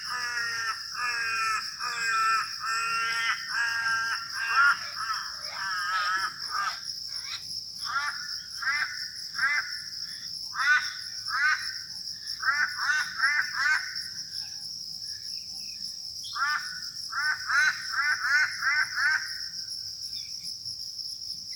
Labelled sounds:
Torresian Crow (Corvus orru)